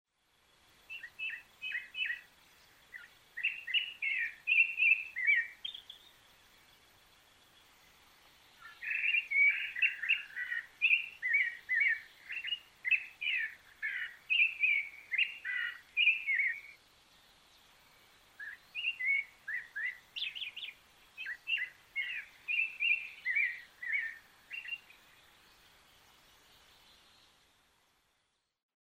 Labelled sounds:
Rufous-bellied Thrush (Turdus rufiventris)
- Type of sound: song
- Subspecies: rufiventris
- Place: Serrania de Acambuco (Finca Falcon), Tartagal, Salta, Argentina
- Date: 2005-10-04